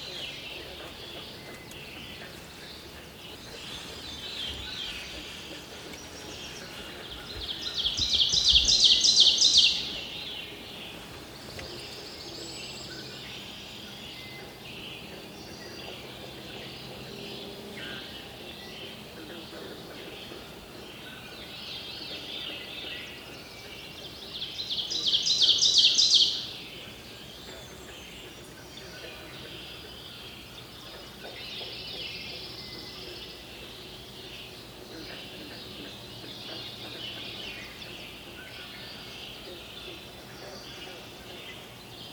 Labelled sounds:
Ovenbird (Seiurus aurocapilla)
- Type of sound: song